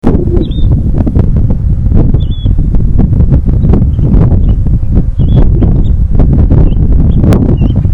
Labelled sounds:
American Golden Plover (Pluvialis dominica)
- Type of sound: flight call
- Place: Clovis Waste Water Treatment Plant, Curry County, New Mexico, United States
- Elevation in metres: 1600
- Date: 2011-10-14